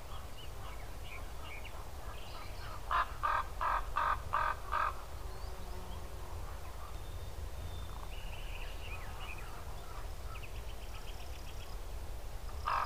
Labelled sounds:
Northern Raven (Corvus corax)
- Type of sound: song